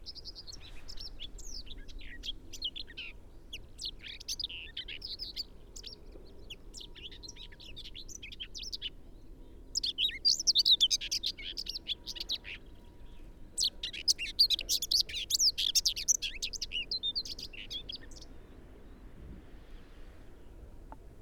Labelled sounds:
Common Whitethroat (Curruca communis)
- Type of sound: song
- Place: Ryedale District (near West Heslerton), North Yorkshire, England, United Kingdom
- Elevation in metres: 170
- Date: 2017-05-03 06:51
- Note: Whitethroat song flight ... not filtered ... parabolic ... background noise